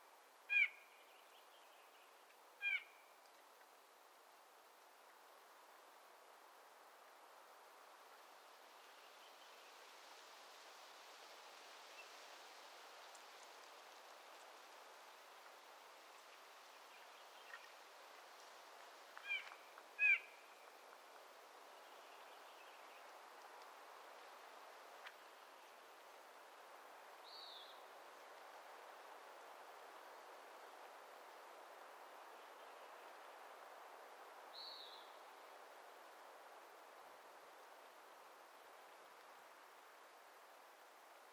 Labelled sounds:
White-breasted Nuthatch (Sitta carolinensis)